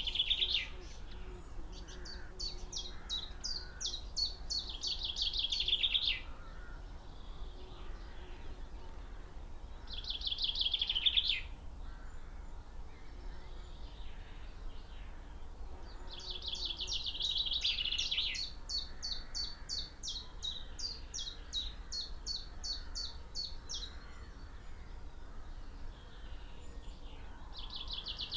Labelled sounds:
Carrion Crow (Corvus corone)